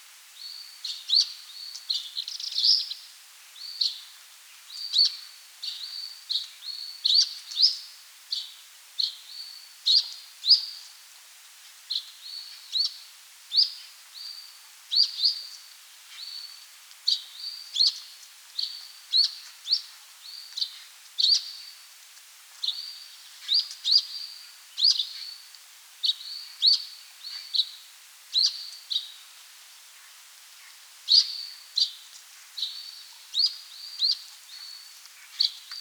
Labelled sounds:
Eurasian Crag Martin (Ptyonoprogne rupestris)